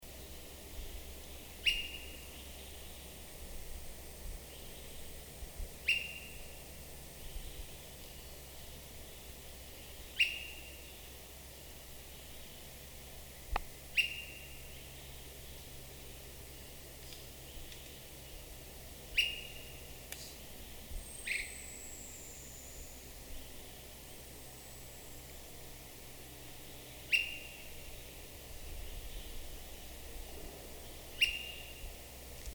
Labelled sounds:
Brown-crested Flycatcher (Myiarchus tyrannulus)
- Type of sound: call
- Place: Três Lagoas, Mato Grosso do Sul, Brazil
- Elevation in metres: 320
- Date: 2012-02-13 06:30
- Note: FNJV 29678 - Casa da Floresta